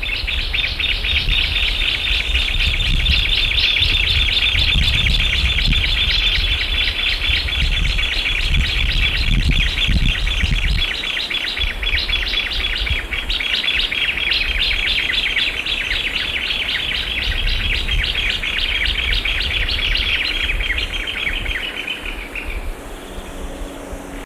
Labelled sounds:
Mountain Bamboo Partridge (Bambusicola fytchii)